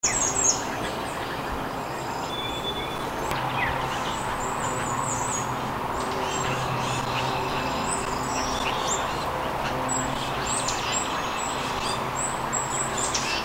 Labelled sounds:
Cape May Warbler (Setophaga tigrina)
- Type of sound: song
- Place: Knoxville, Tennessee, United States
- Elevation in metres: 300
- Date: 2013-06-05 10:30
- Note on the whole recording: A very late migrant moving around trees in my mothers yard. Several recordings pieced together as I'd have to stop for traffic noise, dogs, mowers etc